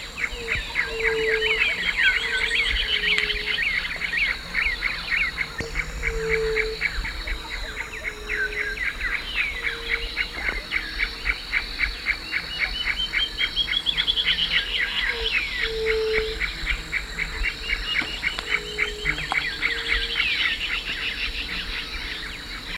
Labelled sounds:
Band-tailed Antbird (Hypocnemoides maculicauda)
- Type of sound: song